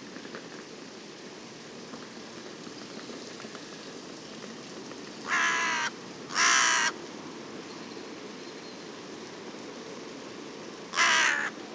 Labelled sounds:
Carrion Crow (Corvus corone)
- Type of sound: call